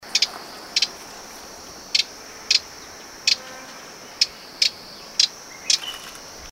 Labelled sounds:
Hume's Bush Warbler (Horornis brunnescens)
- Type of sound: call
- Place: Yongkola, Bhutan
- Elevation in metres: 1600
- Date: 2012-11-17 17:00